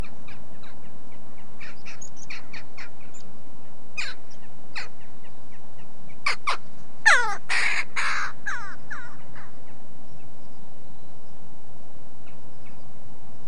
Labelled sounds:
Western Jackdaw (Coloeus monedula)
- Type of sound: flight call
- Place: Ballyvoge, Cork, County Cork, Ireland
- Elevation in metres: 50
- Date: 2021-09-28 08:00